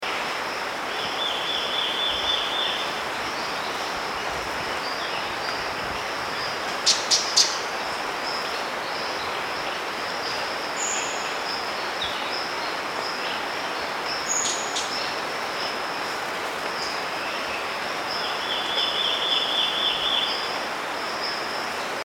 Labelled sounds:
Lemon-chested Greenlet (Hylophilus thoracicus)
- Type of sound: song
- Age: adult
- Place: Uiramutã, State of Roraima, Brazil
- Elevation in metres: 1600
- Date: 2019-12-18 07:00